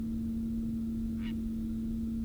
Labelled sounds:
Grey Heron (Ardea cinerea)
- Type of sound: nocturnal flight call
- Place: Arrondissement de Carpentras (near Bédoin), Vaucluse, Provence-Alpes-Côte d'Azur, France
- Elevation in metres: 340
- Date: 2022-04-24 23:00
- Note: NFC duck? or gull?